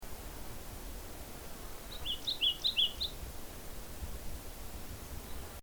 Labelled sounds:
Olive Warbler (Peucedramus taeniatus)
- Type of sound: call
- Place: Rd between Reef Townsite and Ramsey Vista Campgrounds, Carr Canyon, Cochise Co., Arizona, United States
- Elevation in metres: 2200
- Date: 2017-07-01 09:25
- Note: Peeta-peeta call, moving in tall pines. Adult male